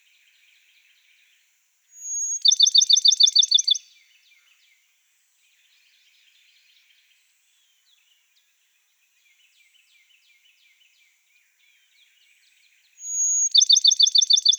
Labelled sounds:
Bachman's Sparrow (Peucaea aestivalis)
- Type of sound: song